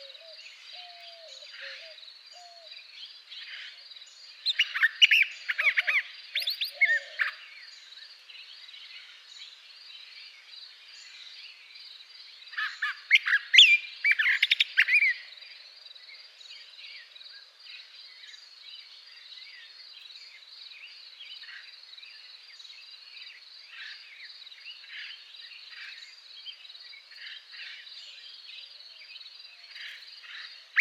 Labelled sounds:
Curve-billed Thrasher (Toxostoma curvirostre)
- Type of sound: song